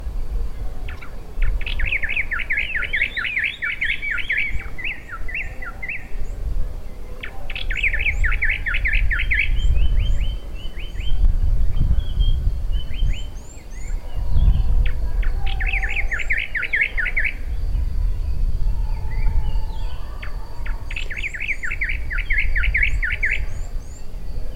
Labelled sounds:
Rüppell's Robin-Chat (Cossypha semirufa)
- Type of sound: song
- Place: Aberdares Country Club, Nyeri County, Kenya
- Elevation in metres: 2000
- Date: 2017-09-20 18:30